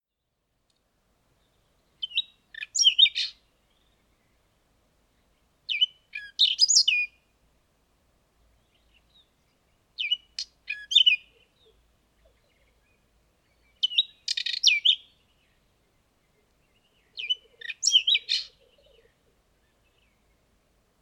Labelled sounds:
Whinchat (Saxicola rubetra)
- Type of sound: song
- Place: Hössjö, Umeå, Västerbottens län, Sweden
- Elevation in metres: 80
- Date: 2020-05-21 20:00